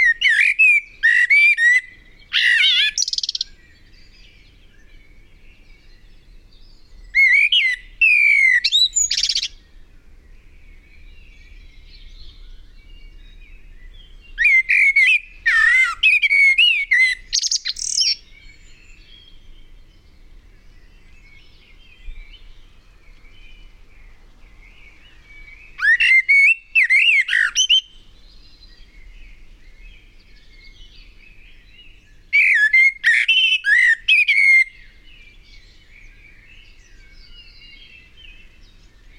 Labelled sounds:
Common Blackbird (Turdus merula)
- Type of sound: song